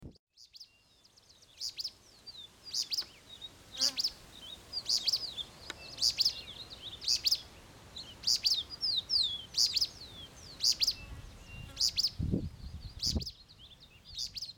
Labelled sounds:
Pale-breasted Spinetail (Synallaxis albescens)
- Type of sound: song
- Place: Departamento de Río Negro, Uruguay
- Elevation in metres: 10
- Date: 2014-12-21 09:30